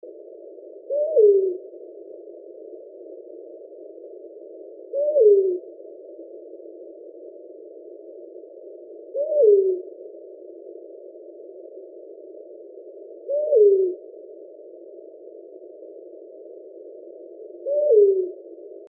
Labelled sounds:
Russet-crowned Quail-Dove (Zentrygon goldmani)
- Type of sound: call
- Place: Cerro Chucanti, Darien Province, Panama
- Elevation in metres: 900
- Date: 2005-06-16
- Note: call given from perch 5m above ground